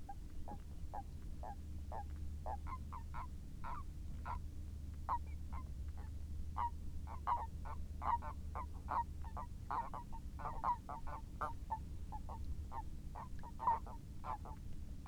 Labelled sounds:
Common Toad (Bufo bufo)
- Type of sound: advertisement call